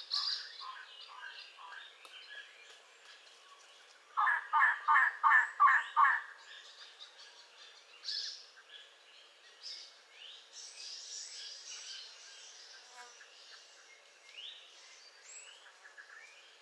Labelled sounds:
Elegant Trogon (Trogon elegans)
- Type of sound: song